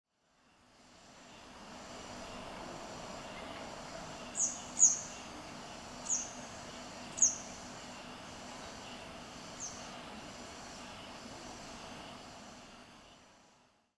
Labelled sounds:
Eastern Yellow Wagtail (Motacilla tschutschensis)
- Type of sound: call, flight call
- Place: Tianlin Community, Shanghai, China
- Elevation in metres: 10
- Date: 2022-09-01 18:27